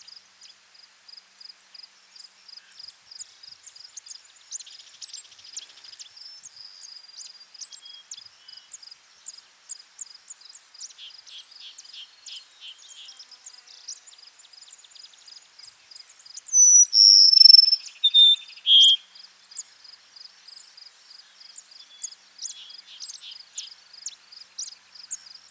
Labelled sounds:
Cassin's Sparrow (Peucaea cassinii)
- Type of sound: song